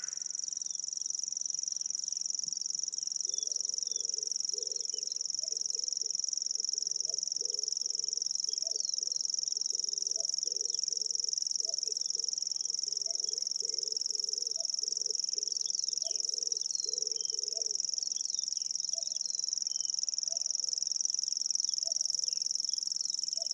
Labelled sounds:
Common Grasshopper Warbler (Locustella naevia)
- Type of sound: song